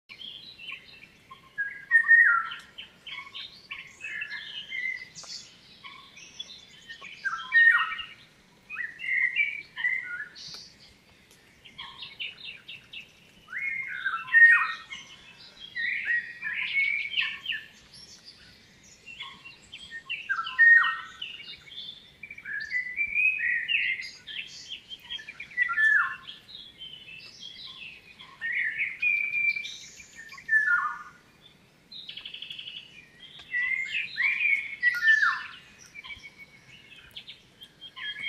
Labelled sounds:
Eurasian Golden Oriole (Oriolus oriolus)
- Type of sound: song
- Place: Oder-Spree (near Storkow (Mark)), Brandenburg, Germany
- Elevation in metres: 40
- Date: 2018-06-02 04:07